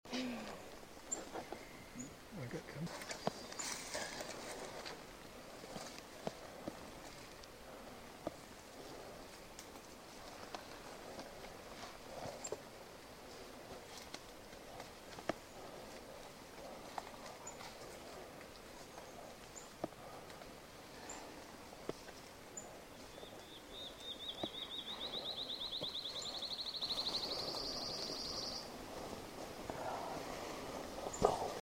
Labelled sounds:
Yellow-bellied Sunbird-Asity (Neodrepanis hypoxantha)
- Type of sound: call
- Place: Ranomafana National Park, Haute Matsiatra, Fianarantsoa, Madagascar
- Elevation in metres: 1200
- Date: 2015-11-15 09:30
- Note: Feeding in Bakerella near what appeared to be an abandoned nest; recording in mono due to machine defect